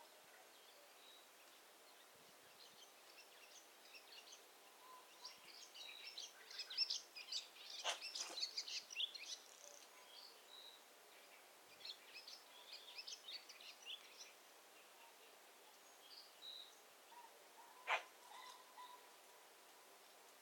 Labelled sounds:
Common Cuckoo (Cuculus canorus)